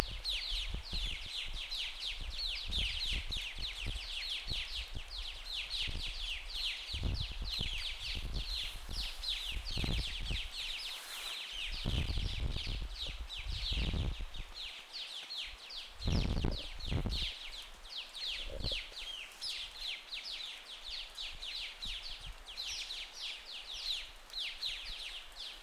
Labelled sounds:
White-capped Tanager (Sericossypha albocristata)
- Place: Yambrasbamba District (near Yambrasbamba), Bongará Province, Amazonas, Peru
- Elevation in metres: 2200
- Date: 2021-12-14 12:00